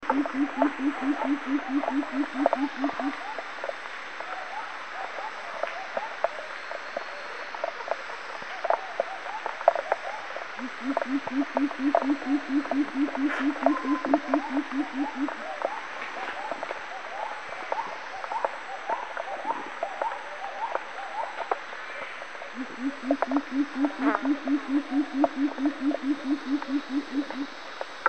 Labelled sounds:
Biak Coucal (Centropus chalybeus)
- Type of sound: song
- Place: Biak, Indonesia
- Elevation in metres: 70
- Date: 2019-08-23 09:50